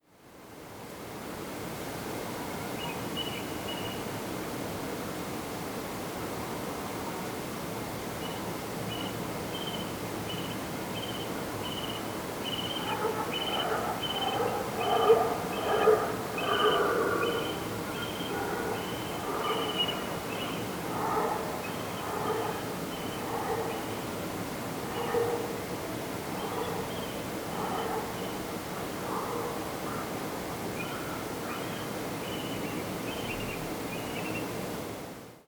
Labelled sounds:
Eurasian Stone-curlew (Burhinus oedicnemus)
- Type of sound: flight call, nocturnal flight call
- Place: Santa Maria, Mato Santo Espírito(near Tavira), Tavira, Faro, Portugal
- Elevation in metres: 30
- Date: 2020-05-04 00:40